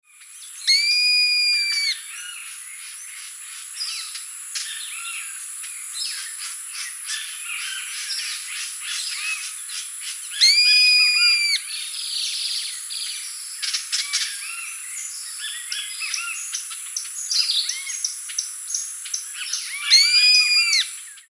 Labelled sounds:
Rusty-margined Flycatcher (Myiozetetes cayanensis)
- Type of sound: call
- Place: Gamboa, Colon province, Panama
- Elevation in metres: 80